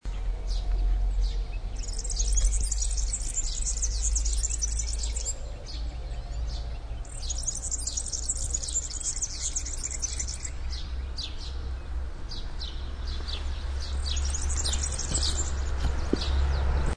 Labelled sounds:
European Serin (Serinus serinus)
- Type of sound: song
- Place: Taghjijt, Province de Guelmim, Guelmim-Oued Noun, Morocco
- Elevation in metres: 550
- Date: 2016-04-23 9:00